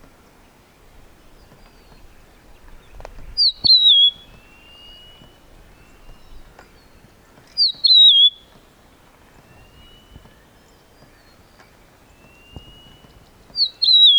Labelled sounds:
Rufous-naped Lark (Mirafra africana)
- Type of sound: call